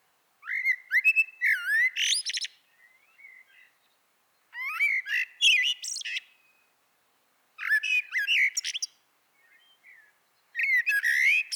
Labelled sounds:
Common Blackbird (Turdus merula)
- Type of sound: song